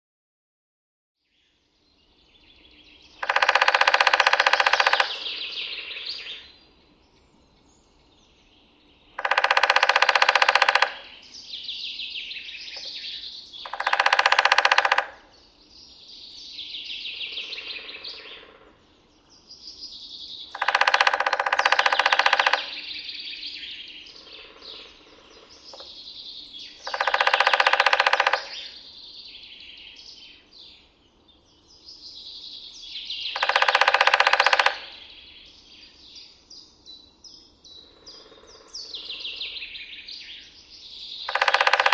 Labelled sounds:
Lesser Spotted Woodpecker (Dryobates minor)
- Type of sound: drumming
- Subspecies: minor
- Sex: male
- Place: Domsten, Skåne County, Sweden
- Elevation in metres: 10
- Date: 2014-03-28 09:00
- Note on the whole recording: Male drumming in oak, c 5 metes a g, and another individual respondning in a distance